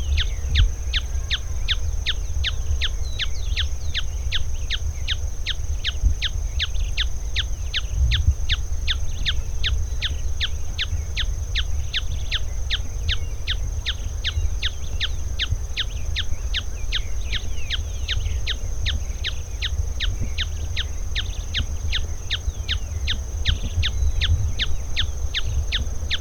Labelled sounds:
Planalto Tapaculo (Scytalopus pachecoi)
- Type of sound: song